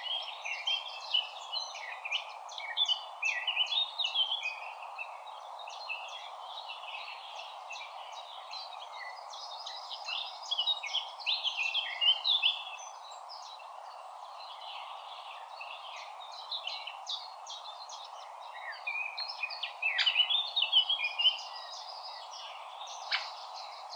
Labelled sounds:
Eurasian Blackcap (Sylvia atricapilla)
- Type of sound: song